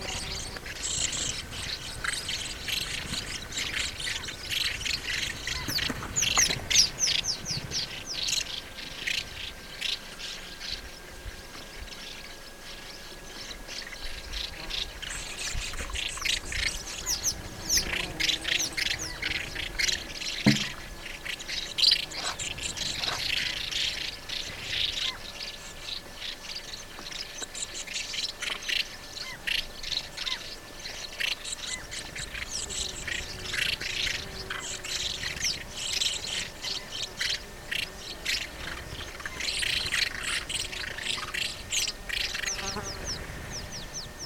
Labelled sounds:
Siberian House Martin (Delichon lagopodum)
- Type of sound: call